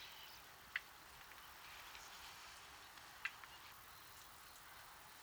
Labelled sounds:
Common Nightingale (Luscinia megarhynchos)
- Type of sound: call, "tek" call
- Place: Héliport CROSS Gris Nez (near Audinghen), Pas-de-Calais, Hauts-de-France, France
- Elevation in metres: 50
- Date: 2023-09-08 09:00